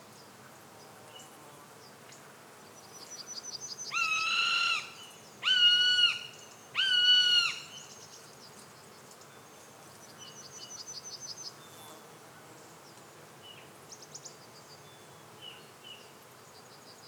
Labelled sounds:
Common Buzzard (Buteo buteo)
- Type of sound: begging call